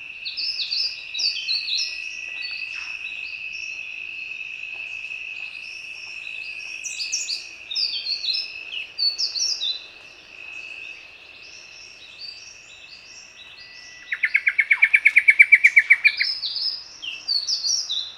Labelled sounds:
Lewin's Honeyeater (Meliphaga lewinii)
- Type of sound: song